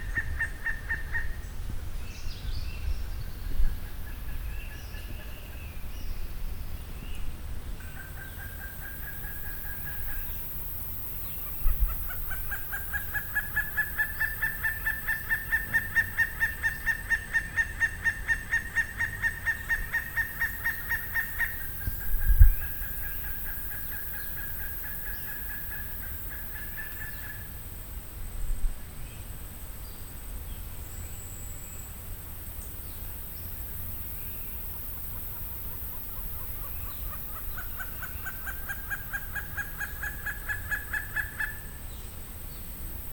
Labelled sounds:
Grey-headed Kite (Leptodon cayanensis)